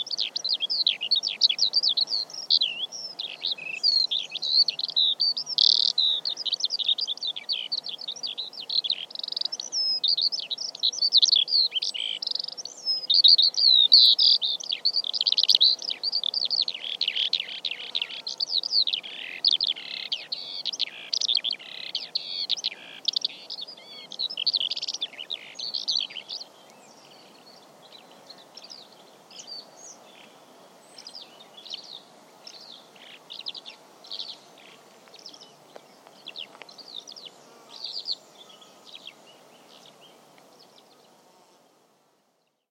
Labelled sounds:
Eurasian Skylark (Alauda arvensis)
- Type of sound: song